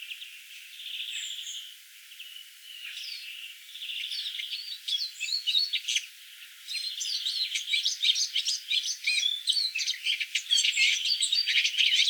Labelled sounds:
Eurasian Siskin (Spinus spinus)
- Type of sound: song